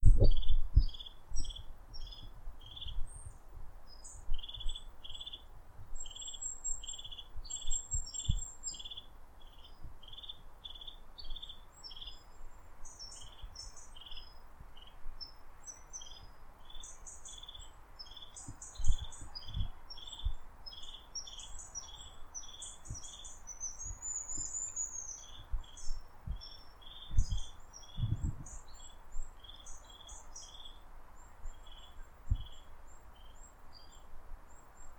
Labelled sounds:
European Crested Tit (Lophophanes cristatus)
- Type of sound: song
- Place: Meerhout, Antwerpen, Vlaanderen, Belgium
- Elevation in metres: 20
- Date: 2017-01-15 16:45